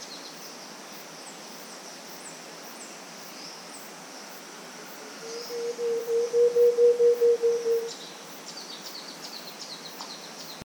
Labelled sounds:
Variegated Antpitta (Grallaria varia)
- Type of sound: song